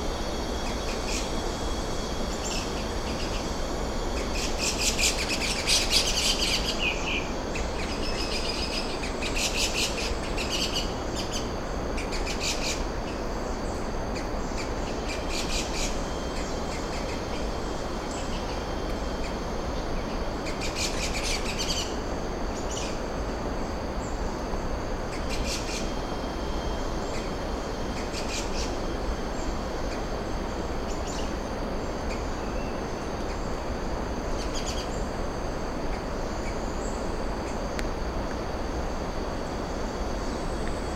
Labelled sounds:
Seram Golden Bulbul (Hypsipetes affinis)
- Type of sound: call